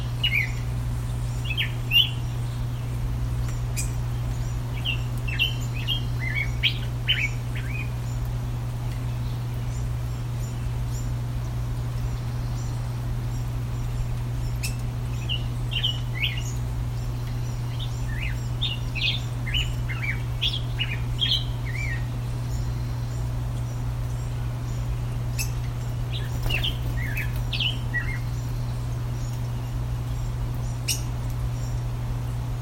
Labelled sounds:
Black-headed Grosbeak (Pheucticus melanocephalus)
- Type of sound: song